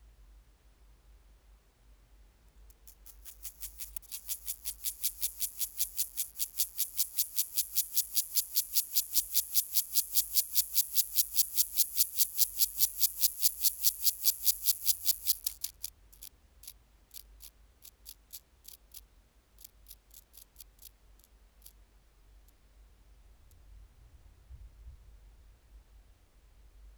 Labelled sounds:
Gomphocerus sibiricus
- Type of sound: calling song
- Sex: male
- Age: adult
- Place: Kärnten, Heiligenblut, Schefferloch, Austria
- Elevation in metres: 2200
- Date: 2003-07-20
- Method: studio recording
- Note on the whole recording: Calling song, specimen BO, collected as nymf, >25°C